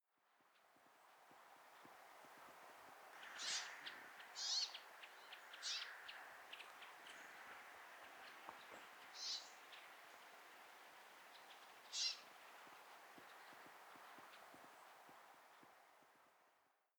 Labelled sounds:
Brambling (Fringilla montifringilla)
- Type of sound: flight call
- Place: De Cocksdorp, Texel, Noord-Holland, Netherlands
- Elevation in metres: 0
- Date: 2016-10-16 10:26